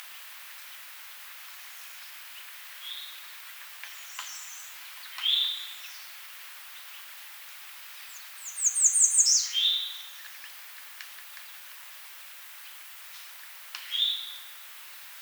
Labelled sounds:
American Redstart (Setophaga ruticilla)
- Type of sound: song
- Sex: male
- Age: adult
- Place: GWNF, Road 374, Shenandoah County, Virginia, United States
- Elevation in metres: 650
- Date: 2023-04-26 13:52